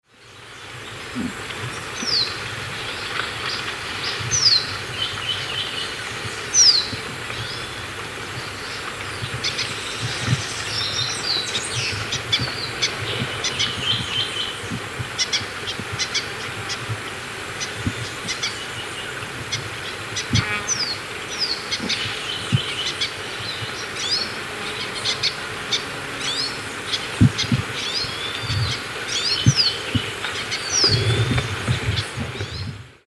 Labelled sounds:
Yellow-bellied Siskin (Spinus xanthogastrus)
- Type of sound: call
- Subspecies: xanthogastrus
- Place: Esmeraldas: Mache-Chindul Hills: Estación Biológica Jatun Sacha Bilsa, Ecuador
- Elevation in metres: 600
- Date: 1997-02-11 14:50